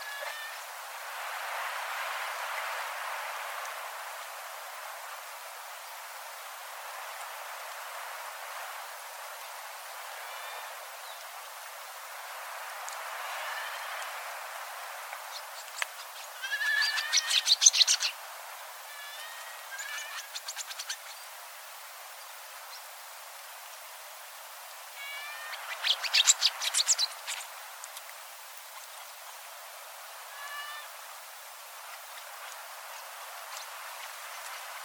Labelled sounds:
Tit-like Dacnis (Xenodacnis parina)
- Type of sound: song
- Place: Chiguata, Arequipa, Peru
- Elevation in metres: 2900
- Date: 2010-02-05 09:30
- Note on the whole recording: Natural vocalizations from unseen birds in low, semi-arid Polylepis growth